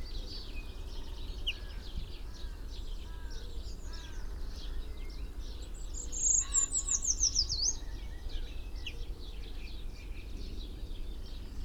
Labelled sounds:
Eurasian Treecreeper (Certhia familiaris)
- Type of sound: call